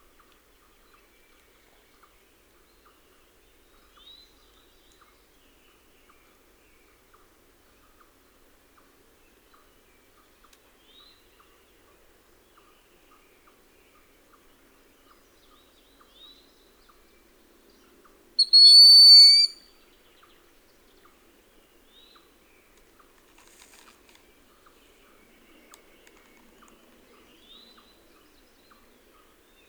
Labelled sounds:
Broad-winged Hawk (Buteo platypterus)
- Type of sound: call